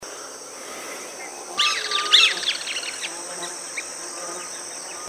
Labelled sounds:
Black-bellied Whistling Duck (Dendrocygna autumnalis)
- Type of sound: call
- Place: Miranda, MS. Refúgio da Ilha, Brazil
- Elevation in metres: 110
- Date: 2013-10-11 16:10
- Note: flooded farmland